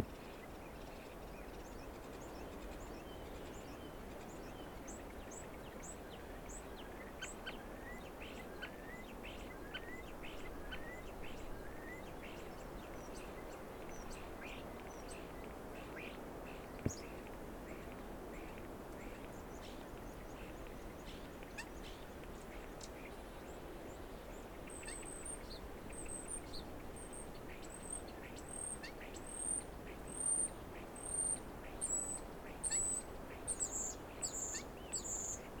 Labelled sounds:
Common Starling (Sturnus vulgaris)